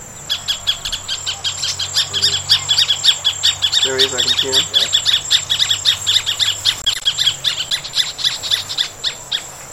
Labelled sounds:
Rufous-fronted Thornbird (Phacellodomus rufifrons)
- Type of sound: song
- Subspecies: peruvianus
- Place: Waqanki Lodge, Peru
- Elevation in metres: 1000
- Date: 2014-05-18 13:00